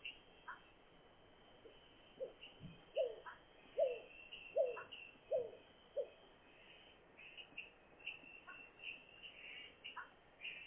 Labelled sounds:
Mottled Owl (Strix virgata)
- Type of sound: song